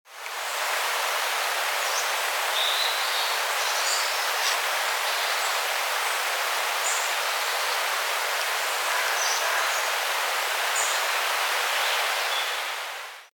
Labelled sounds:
Yellow-browed Warbler (Phylloscopus inornatus)
- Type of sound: call
- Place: Niton, Isle of Wight, England, United Kingdom
- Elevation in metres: 80
- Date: 2016-10-11 09:30
- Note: Couple of calls. Old recording with some slight modifications. (Wood warbler Valley, nr SCP)